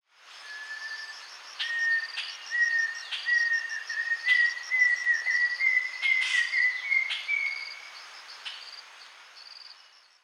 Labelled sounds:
Banded Bay Cuckoo (Cacomantis sonneratii)
- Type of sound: song
- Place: Phahom slope forest, Vientiane Province, Laos
- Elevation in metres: 800
- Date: 2023-04-17 07:30